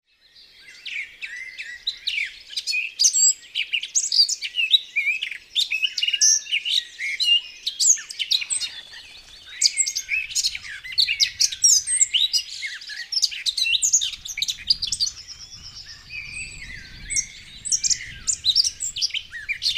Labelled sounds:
Eurasian Blackcap (Sylvia atricapilla)
- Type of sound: song
- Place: Laskowiec, Podlaskie Voivodeship, Poland
- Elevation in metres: 100
- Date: 2022-04-24 06:30
- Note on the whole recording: Recorded with Wildlife Acoustics Song Meter SM4